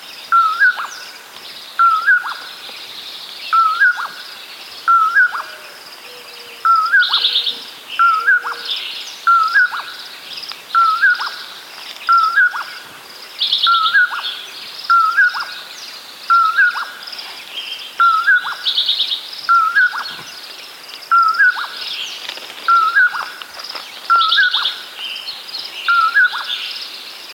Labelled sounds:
Common Poorwill (Phalaenoptilus nuttallii)
- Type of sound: song
- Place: Spring Brook Trail, El Dorado Spgs, Boulder County, Colorado, United States
- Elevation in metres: 1800
- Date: 2017-06-18 04:58
- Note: Note: I applied a 20 dB boost to this recording. Compare to XC376231